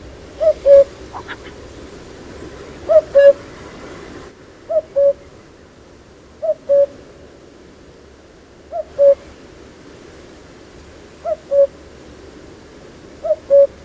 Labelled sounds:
Common Cuckoo (Cuculus canorus)
- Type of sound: song
- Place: Osa river, Orbetello, Italy
- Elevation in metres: 20
- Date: 2010-05-10 05:30